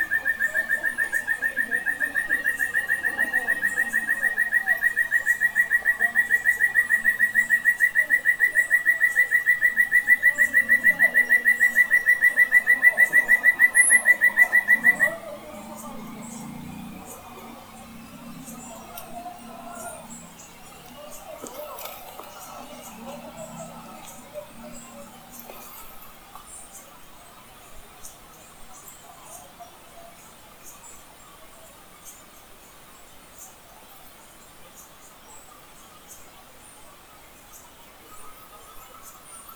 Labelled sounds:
Barred Antthrush (Chamaeza mollissima)
- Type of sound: song